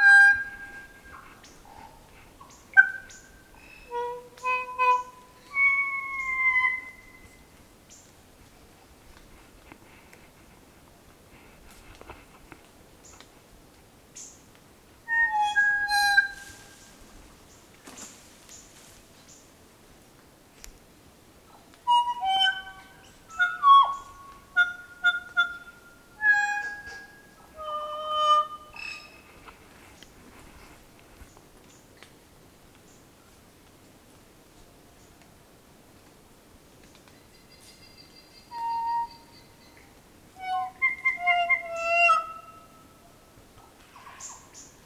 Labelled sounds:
North Island Kokako (Callaeas wilsoni)